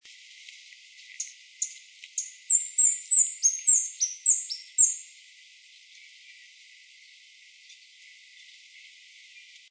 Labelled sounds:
Red-keeled Flowerpecker (Dicaeum australe)
- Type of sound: call, song
- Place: City of Bacoor (near Bacoor), Cavite, Calabarzon, Philippines
- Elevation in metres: 30
- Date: 2020-04-21 06:30